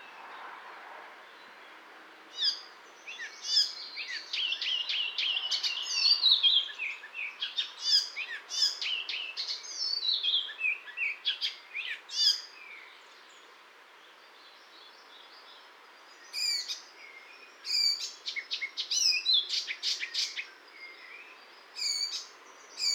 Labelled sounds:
Icterine Warbler (Hippolais icterina)
- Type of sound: song